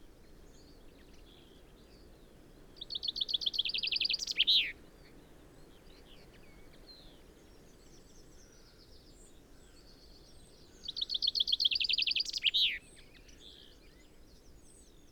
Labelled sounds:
Common Chaffinch (Fringilla coelebs)
- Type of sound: song